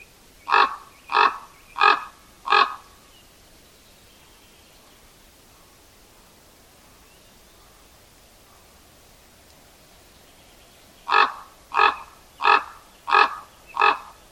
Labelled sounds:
Northern Raven (Corvus corax)
- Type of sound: call